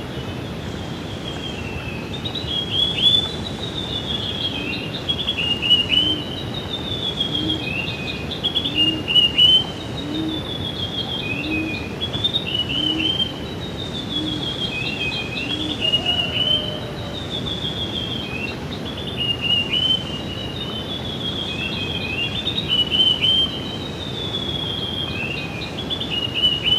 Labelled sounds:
Russet-crowned Warbler (Myiothlypis coronata)
- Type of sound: duet